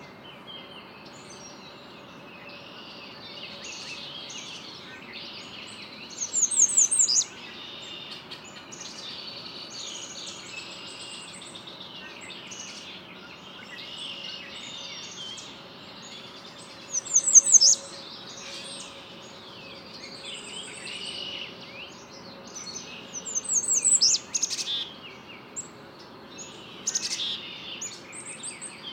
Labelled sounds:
American Redstart (Setophaga ruticilla)
- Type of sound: song